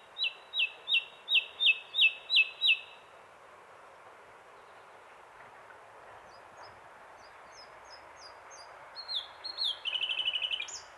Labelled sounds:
Common Nightingale (Luscinia megarhynchos)
- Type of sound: song